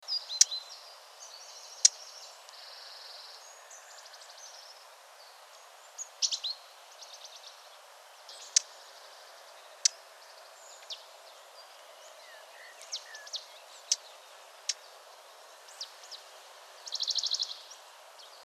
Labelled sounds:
Lesser Whitethroat (Curruca curruca)
- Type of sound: call
- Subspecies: curruca
- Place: Forêt Domaniale des Trois Pignons (near Arbonne-la-Forêt), Seine-et-Marne, Île-de-France, France
- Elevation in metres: 70
- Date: 2006-06-30 07:30
- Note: Classic adult call